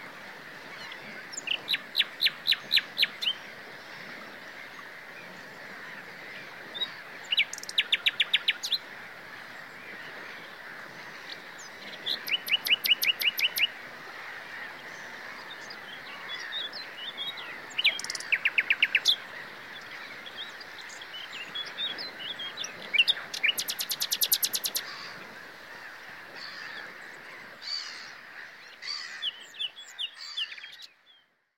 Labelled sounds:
Common Nightingale (Luscinia megarhynchos)
- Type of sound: song